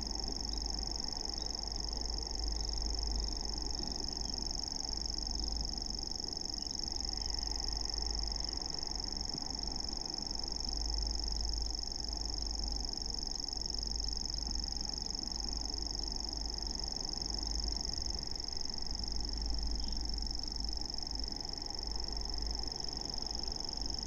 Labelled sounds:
Common Grasshopper Warbler (Locustella naevia)
- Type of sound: song